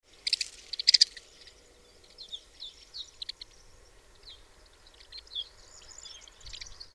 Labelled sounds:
Lapland Longspur (Calcarius lapponicus)
- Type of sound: alarm call, flight call
- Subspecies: lapponicus
- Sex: male
- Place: Gmina Dąbrówka (near Dąbrówka), wołomiński, mazowieckie, Poland
- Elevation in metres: 90
- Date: 2017-02-02 15:00
- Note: PS. Recording was possible because kindness Mrs Ewa Szczepankiewicz